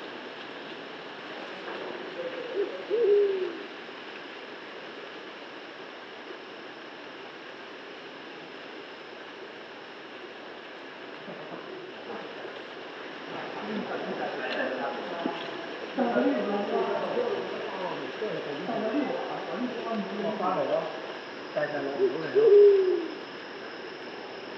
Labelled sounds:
Brown Wood Owl (Strix leptogrammica)
- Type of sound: song